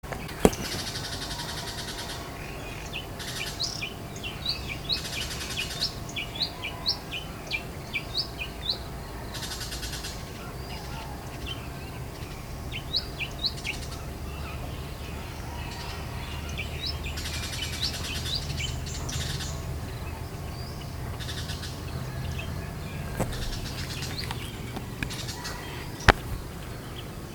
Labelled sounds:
Brown Shrike (Lanius cristatus)
- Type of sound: call
- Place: Tatkon, Yamethin, Naypyidaw Union Territory, Myanmar
- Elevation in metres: 440
- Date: 2015-10-29 08:30